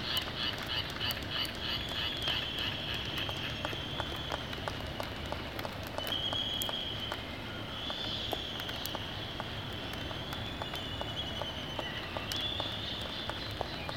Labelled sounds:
Laysan Albatross (Phoebastria immutabilis)